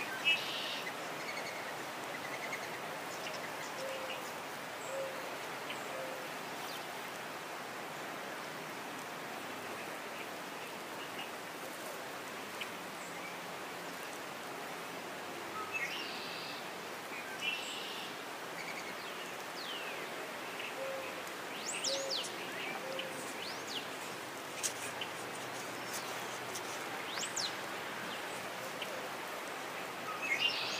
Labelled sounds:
Red-winged Blackbird (Agelaius phoeniceus)